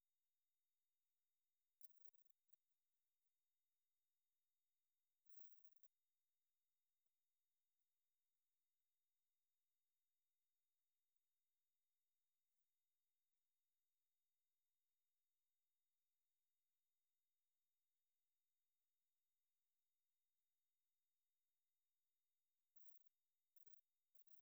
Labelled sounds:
Mercantour Alpine Bush-cricket (Anonconotus mercantouri)
- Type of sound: searching song